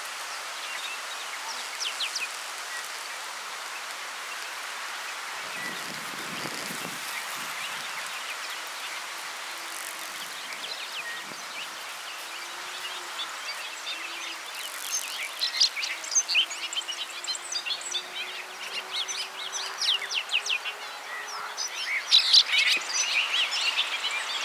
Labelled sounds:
Bobolink (Dolichonyx oryzivorus)
- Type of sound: song